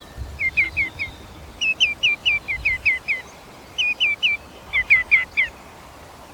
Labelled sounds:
Common Greenshank (Tringa nebularia)
- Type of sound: flight calls from 2 birds
- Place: Diaccia Botrona marsh, Castiglione della Pescaia, Italy
- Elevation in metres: 0
- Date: 2006-10-28 07:30